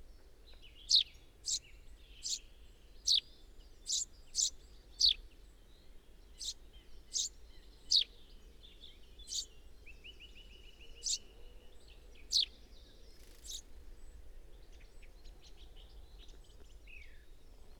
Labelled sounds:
Eurasian Tree Sparrow (Passer montanus)
- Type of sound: call